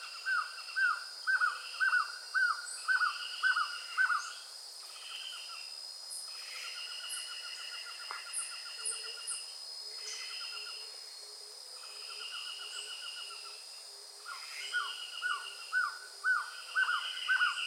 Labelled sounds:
Amazonian Trogon (Trogon ramonianus)
- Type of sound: song
- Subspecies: crissalis
- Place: San Jose de Payamino (near San José de Payamino), Cantón de Loreto, Orellana, Ecuador
- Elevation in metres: 320
- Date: 2023-08-29 10:30